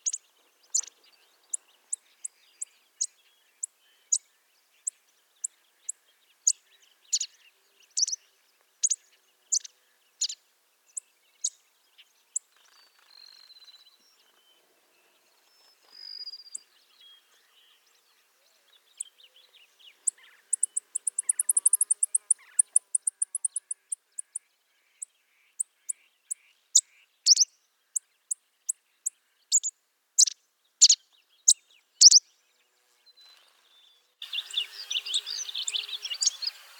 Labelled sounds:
Botteri's Sparrow (Peucaea botterii)